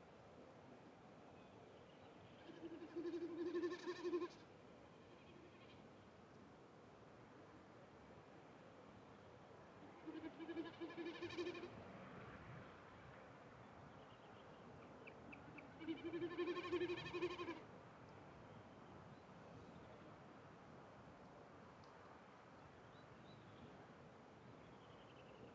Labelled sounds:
Common Snipe (Gallinago gallinago)
- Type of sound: Flight courtship